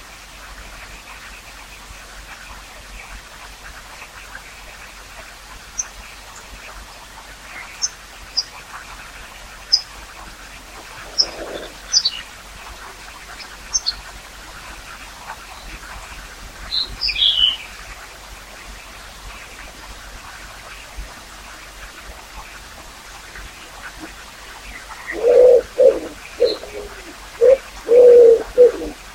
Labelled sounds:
Common Wood Pigeon (Columba palumbus)
- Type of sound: song